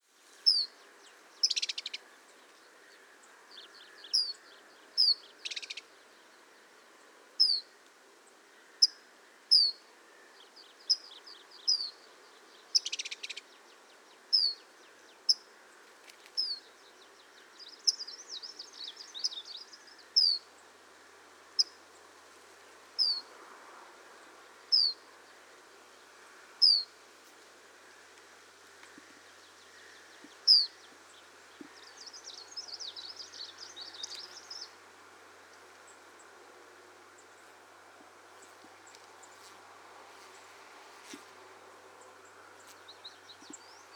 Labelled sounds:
Pine Bunting (Emberiza leucocephalos)
- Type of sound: call, flight call, various calls
- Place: Shelekhov, Shelekhovsky District, Irkutskaya oblast', Russian Federation
- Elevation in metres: 460
- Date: 2019-06-28 12:00